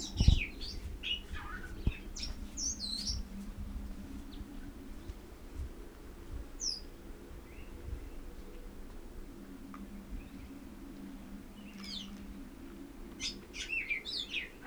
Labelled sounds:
Mocking Cliff Chat (Thamnolaea cinnamomeiventris)
- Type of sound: call